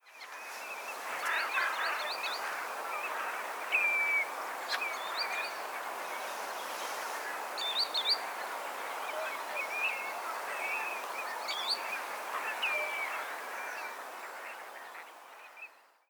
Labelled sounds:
Green Sandpiper (Tringa ochropus)
- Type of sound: call
- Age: adult
- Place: Viikki-Vanhankaupunginlahti, Helsinki, Uusimaa, Finland
- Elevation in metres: 0
- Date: 2020-04-15 07:00
- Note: A single migrating bird